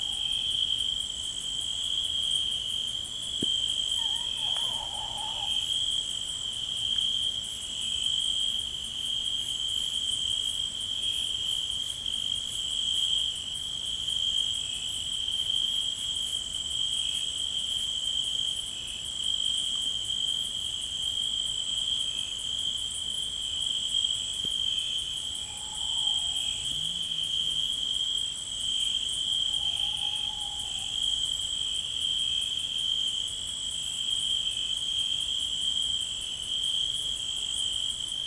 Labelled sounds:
Tawny Owl (Strix aluco)
- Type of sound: call